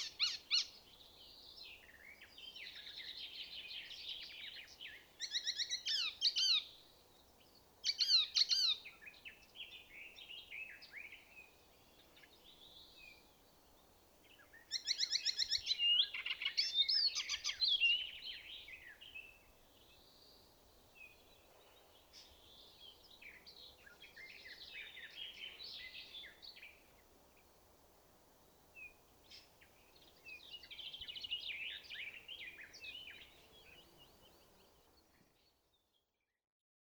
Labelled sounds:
Icterine Warbler (Hippolais icterina)
- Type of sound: song